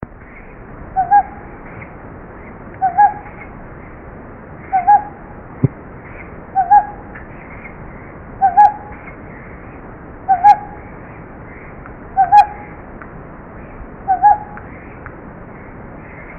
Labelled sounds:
Ryukyu Scops Owl (Otus elegans)
- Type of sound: song
- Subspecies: elegans
- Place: Tahio Dam, Okinawa Prefecture, Japan
- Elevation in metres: 100
- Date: 2014-07-26 21:30
- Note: recording modified to reduce background noise. Adult bird present with a 3-4 young birds